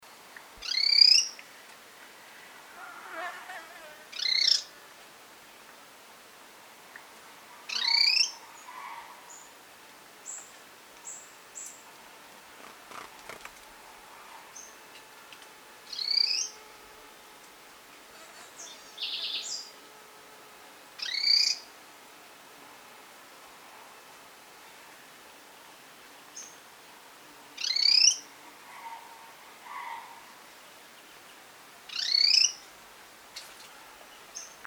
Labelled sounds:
Speckle-breasted Wren (Pheugopedius sclateri)
- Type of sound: call
- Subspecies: paucimaculatus
- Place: Jorupe NR, Loja, Ecuador
- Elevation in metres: 650
- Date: 2018-03-26